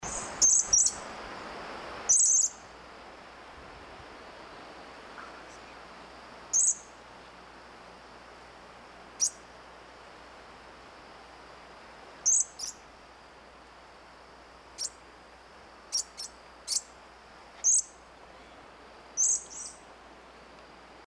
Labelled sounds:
Yellow-billed Lorikeet (Neopsittacus musschenbroekii)
- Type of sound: call
- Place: "Ambua Lodge" area, Southern Highlands Province, Papua New Guinea
- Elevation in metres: 2080
- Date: 1999-08-03 17:08
- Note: Perched pair. Identified to Orange-billed by guide, but had more of a golden tail. Reference: 1999: 57:59-58:20